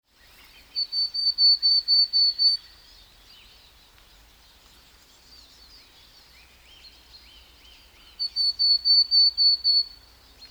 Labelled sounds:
Willow Tit (Poecile montanus)
- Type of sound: song
- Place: Gmina Lipowiec Kościelny (near Cegielnia Lewicka), mławski, mazowieckie, Poland
- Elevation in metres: 160
- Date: 2017-03-25 08:00
- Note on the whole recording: The same bird XC361596, XC361599